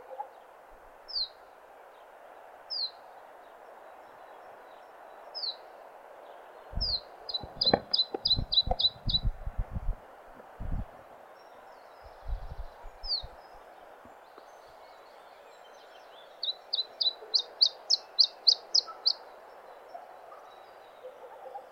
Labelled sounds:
Iberian Chiffchaff (Phylloscopus ibericus)